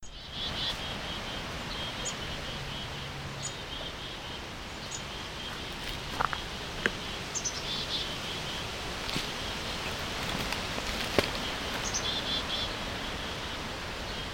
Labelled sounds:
Black-capped Chickadee (Poecile atricapillus)
- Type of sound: call
- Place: Lake Frances, Pondera County, Montana, United States
- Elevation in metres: 1200
- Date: 2015-09-27 15:57